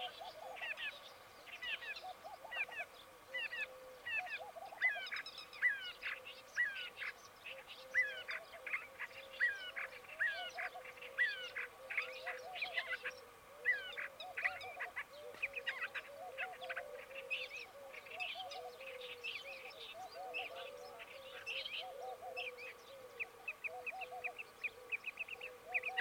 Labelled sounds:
Basra Reed Warbler (Acrocephalus griseldis)
- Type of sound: song